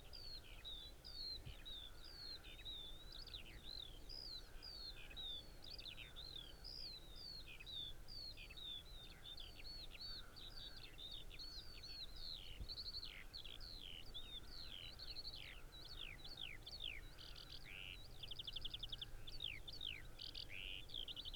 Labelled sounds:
Eurasian Skylark (Alauda arvensis)
- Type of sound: song